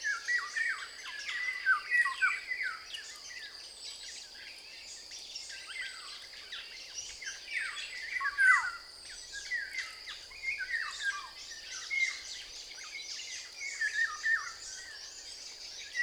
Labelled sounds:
Eurasian Golden Oriole (Oriolus oriolus)